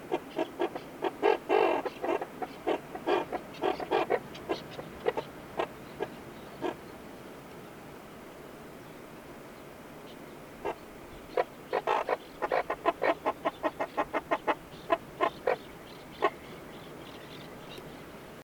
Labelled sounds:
Least Auklet (Aethia pusilla)
- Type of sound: call